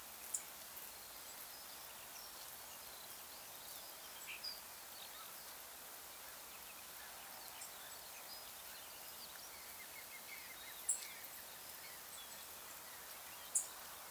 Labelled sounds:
Song Thrush (Turdus philomelos)
- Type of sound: alarm call, call
- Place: Villepreux, Yvelines, Île-de-France, France
- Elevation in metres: 80
- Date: 2020-03-20 06:30